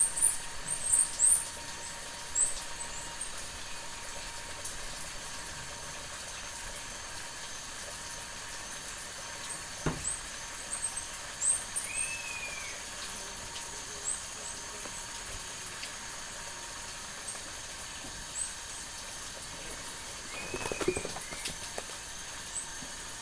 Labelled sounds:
Visayan Rhabdornis (Rhabdornis rabori)
- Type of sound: masl approx call